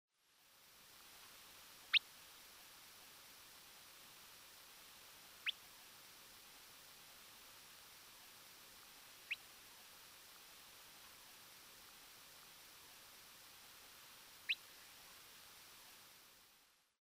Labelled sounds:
Two-banded Plover (Charadrius falklandicus)
- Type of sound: alarm call
- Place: Alrededores de El Calafate, Santa Cruz, Argentina